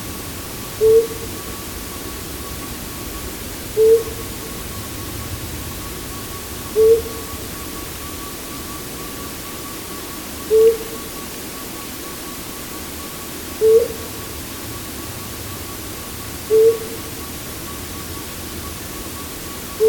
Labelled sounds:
Flammulated Owl (Psiloscops flammeolus)
- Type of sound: song